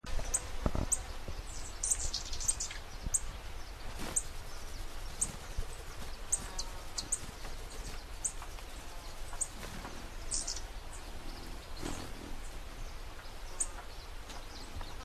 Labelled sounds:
Sword-billed Hummingbird (Ensifera ensifera)
- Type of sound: call
- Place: Yanacocha reserve, Pichincha, Ecuador
- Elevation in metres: 3400
- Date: 2007-06-27 10:00